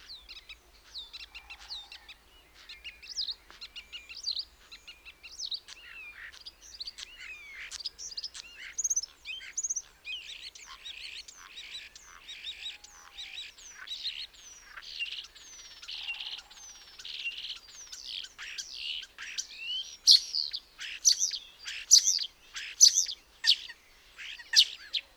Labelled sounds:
Common Starling (Sturnus vulgaris)
- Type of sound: song